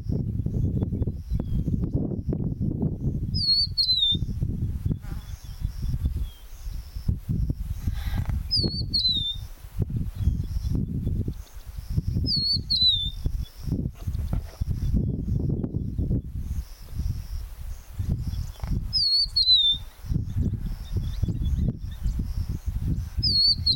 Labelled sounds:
Rufous-naped Lark (Mirafra africana)